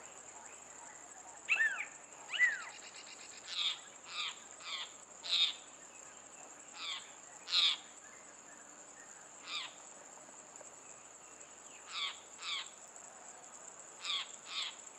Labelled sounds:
Black-backed Puffback (Dryoscopus cubla)
- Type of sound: call
- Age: adult
- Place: Cheringoma, Sofala, Mozambique
- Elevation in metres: 280
- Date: 2019-12-15 11:30
- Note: Bird calling from bushes on the roadside in summer on the edge of the forests of the Coutadas